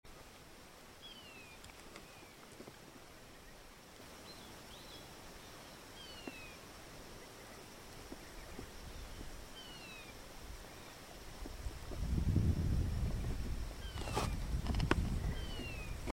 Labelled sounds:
Black-throated Finch (Poephila cincta)
- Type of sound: call
- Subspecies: atropygialis
- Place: Hurricane Station, Desailly, Queensland, Australia
- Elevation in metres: 400
- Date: 2013-06-25 16:30